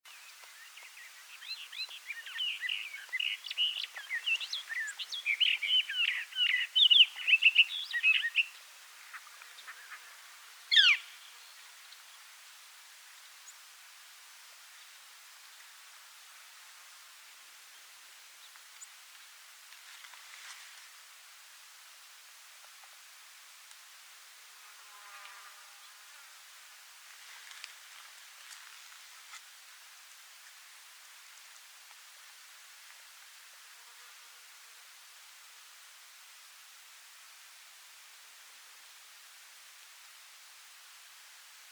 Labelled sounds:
Grey Thrasher (Toxostoma cinereum)
- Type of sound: song
- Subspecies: mearnsi
- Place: Mesa la Pitahaya, Mexico
- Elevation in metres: 300
- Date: 2001-03-04 11:20